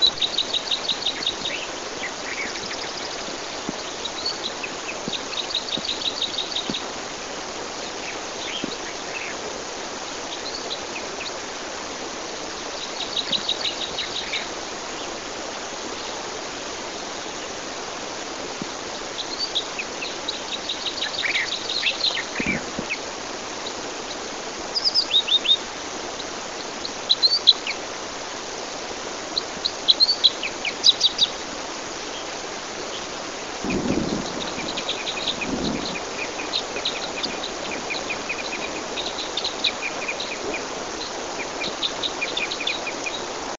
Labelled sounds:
Red Crossbill (Loxia curvirostra)